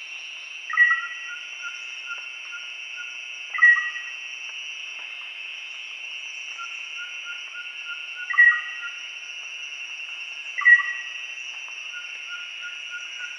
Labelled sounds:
Greater Racket-tailed Drongo (Dicrurus paradiseus)
- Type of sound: song